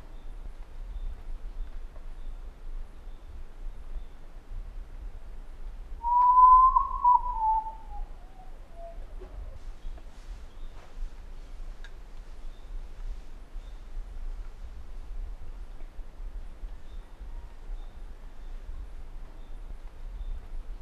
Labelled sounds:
Common Potoo (Nyctibius griseus)
- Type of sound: song